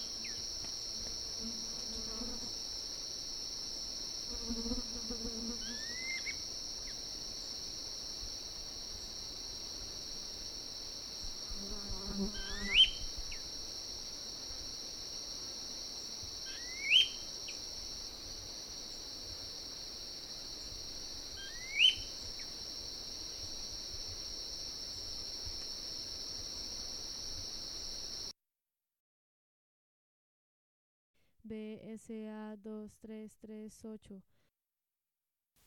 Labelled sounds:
Pale-bellied Mourner (Rhytipterna immunda)